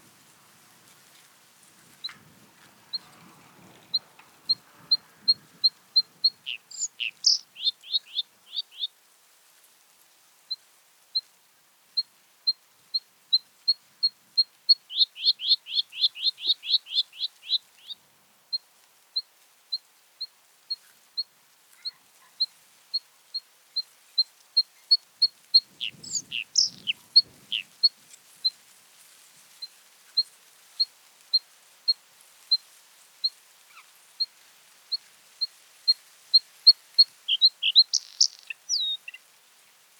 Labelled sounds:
Bluethroat (Luscinia svecica)
- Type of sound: song